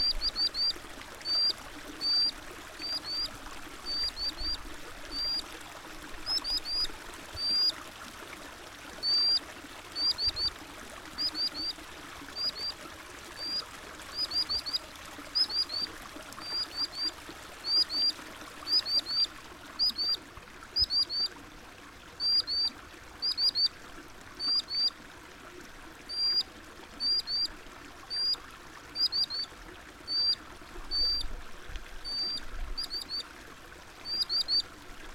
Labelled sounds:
Common Sandpiper (Actitis hypoleucos)
- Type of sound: alarm call